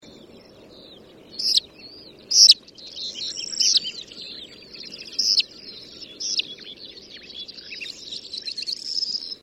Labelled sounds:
Calandra Lark (Melanocorypha calandra)
- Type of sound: flight call
- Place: Estaràs, La Segarra, Catalunya, Spain
- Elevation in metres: 600
- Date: 2022-05-12 09:00